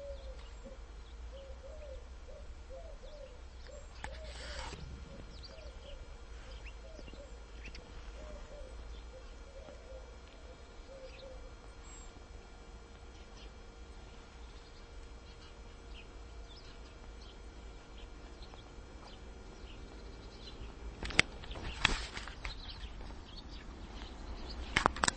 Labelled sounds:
Eurasian Tree Sparrow (Passer montanus)
- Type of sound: call